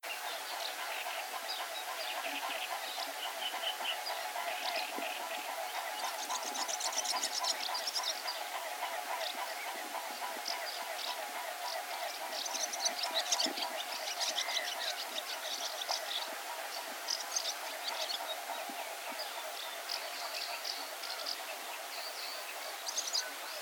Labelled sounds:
Mute Swan (Cygnus olor)
- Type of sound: wing noise
- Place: Haeska, Matsalu National Park, Estonia
- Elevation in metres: 10
- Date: 2016-06-25 18:37